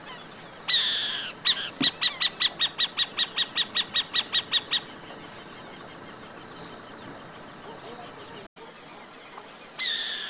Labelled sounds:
Burrowing Owl (Athene cunicularia)
- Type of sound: alarm call, song
- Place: Soldini, Rosario, Santa Fe, Argentina
- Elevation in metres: 40
- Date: 2023-03-19 07:20
- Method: in the hand
- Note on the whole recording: Ave posada sobre un alambrado en unos campos sin cultivar. Al ver mi presencia vocalizó. La grabación son tres cortes consecutivos. Bird perched on a fence in fields. The recording consists of three consecutive cuts